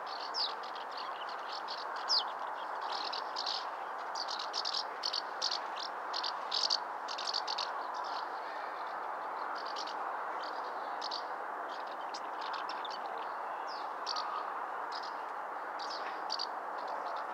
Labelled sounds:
Common House Martin (Delichon urbicum)
- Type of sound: flight call